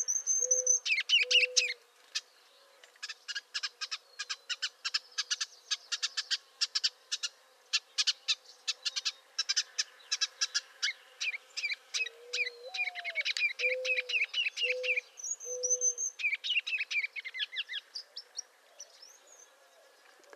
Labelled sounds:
Ruby-crowned Kinglet (Corthylio calendula)